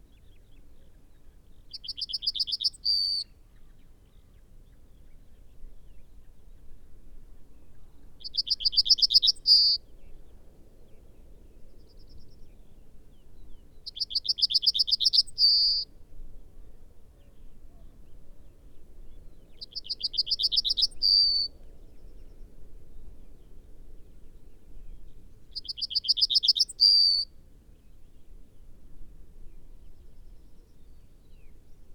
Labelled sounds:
Yellowhammer (Emberiza citrinella)
- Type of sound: song